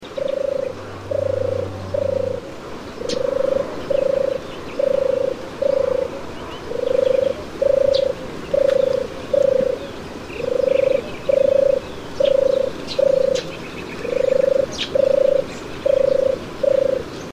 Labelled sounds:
European Turtle Dove (Streptopelia turtur)
- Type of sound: song
- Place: Albatàrrec, Lleida, Catalonia, Spain
- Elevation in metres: 150
- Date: 2016-05-15 12:58